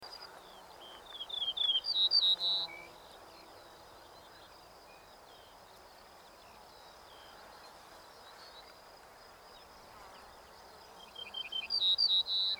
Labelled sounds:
Ortolan Bunting (Emberiza hortulana)
- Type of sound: song
- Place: Cortes do Meio, Covilhã, Castelo Branco, Portugal
- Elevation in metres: 1600
- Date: 2014-05-12 10:30